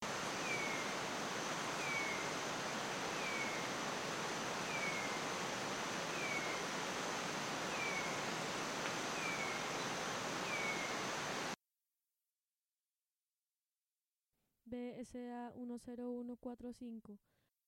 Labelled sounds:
Golden-faced Tyrannulet (Zimmerius chrysops)
- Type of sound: song
- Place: Alto río Yurayaco, La Esmeralda, San José de la Fragua, Caquetá, Colombia
- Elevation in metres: 1000
- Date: 2000-09-03